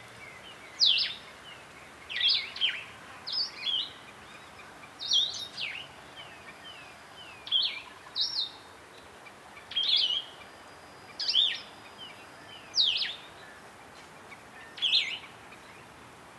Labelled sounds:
Blue-headed Vireo (Vireo solitarius)